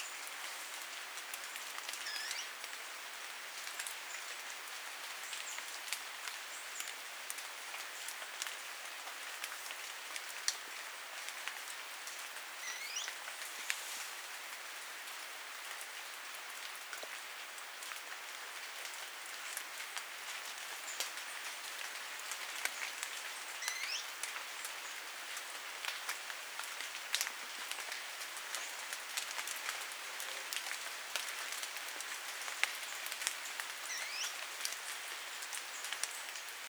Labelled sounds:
Jet Manakin (Chloropipo unicolor)
- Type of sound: song